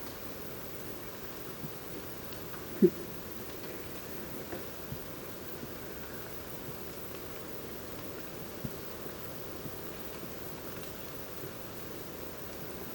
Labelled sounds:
Tawny Owl (Strix aluco)
- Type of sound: call